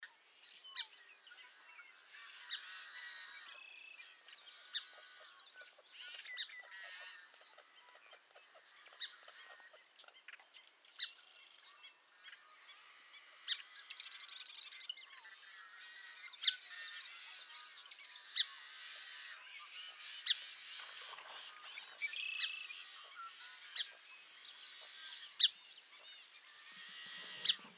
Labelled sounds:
Red-winged Blackbird (Agelaius phoeniceus)
- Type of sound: call
- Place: Bowdoin National Wildlife Refuge, Phillips Co., Montana, United States
- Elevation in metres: 600
- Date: 2014-06-06 09:17
- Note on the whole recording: from exposed perch on top of the reed bed